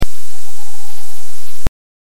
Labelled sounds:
Tawny Owl (Strix aluco)
- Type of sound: song
- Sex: male
- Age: adult
- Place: Ouzouer-sur-Loire, Loiret, Centre-Val de Loire, France
- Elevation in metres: 140
- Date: 2019-10-16 03:00